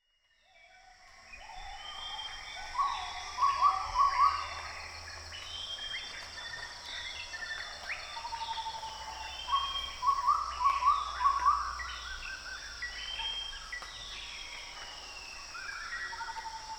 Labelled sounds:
Chestnut-rumped Babbler (Stachyris maculata)
- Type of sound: song
- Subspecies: maculata
- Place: Ulu Muda, Kedah (nr Earth Lodge), Malaysia
- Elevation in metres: 120
- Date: 2018-03-21 08:00